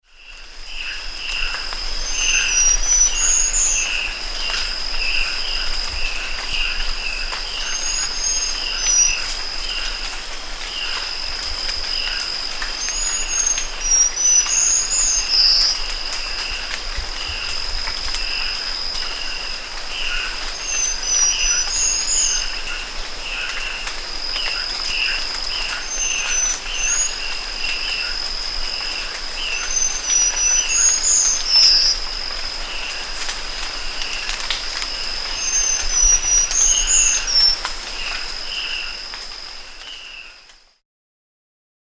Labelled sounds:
Bundok Flycatcher (Ficedula luzoniensis)
- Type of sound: song
- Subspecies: luzoniensis
- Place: Hamut, Baliuag, Sierra Madre Mountains, Luzon, Philippines
- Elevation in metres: 1200